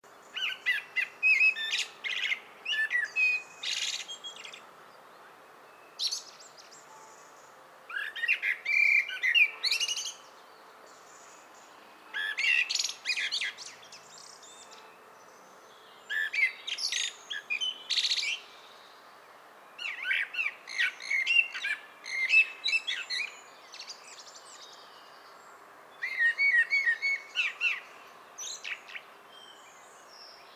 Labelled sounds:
Common Blackbird (Turdus merula)
- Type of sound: call, song
- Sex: male
- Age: adult
- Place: D, NW, LEV, Opladen. Imbacher Weg, Garten und Gartenbrachen, Germany
- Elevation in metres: 80
- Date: 2021-02-04 18:37